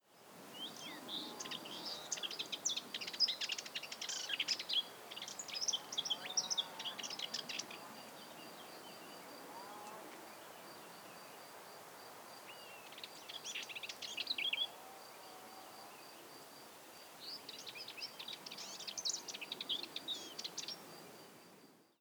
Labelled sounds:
Eastern Subalpine Warbler (Curruca cantillans)
- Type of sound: song
- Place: Milhars, Tarn, Occitanie, France
- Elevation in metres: 300
- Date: 2017-04-16 18:00